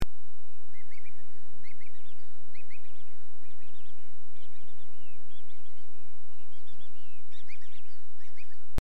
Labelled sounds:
Barolo Shearwater (Puffinus baroli)
- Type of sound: song
- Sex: male
- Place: Montaña Clara, Lanzarote, Las Palmas, Canary Islands, Spain
- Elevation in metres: 30
- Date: 2017-12-25 05:30
- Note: Male displaying